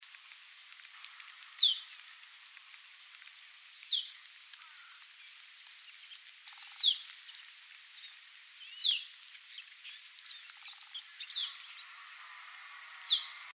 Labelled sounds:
Great Tit (Parus major)
- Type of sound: song
- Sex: male
- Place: Stolec, Police County, West Pomeranian Voivodeship, Poland
- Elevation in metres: 10
- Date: 2023-02-07 09:30